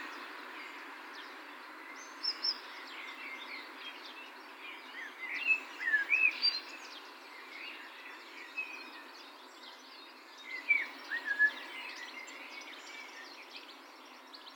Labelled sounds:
European Goldfinch (Carduelis carduelis)